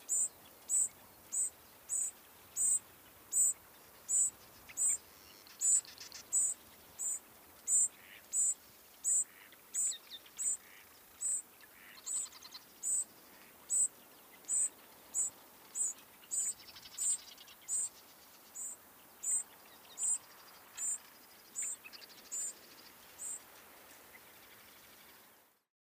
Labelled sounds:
Song Sparrow (Melospiza melodia)